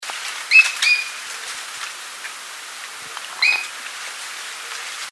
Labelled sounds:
Stripe-necked Tody-Tyrant (Hemitriccus striaticollis)
- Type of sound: call
- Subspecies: striaticollis
- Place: Morro de Calzada, San Martin, Peru
- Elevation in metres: 950
- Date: 2005-07-14 15:30